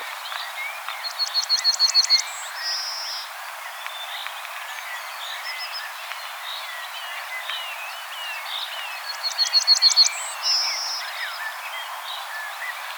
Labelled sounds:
Yellowhammer (Emberiza citrinella)
- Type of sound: song
- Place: Rochefort, Namur, Région wallonne, Belgium
- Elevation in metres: 170
- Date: 2015-04-24 15:50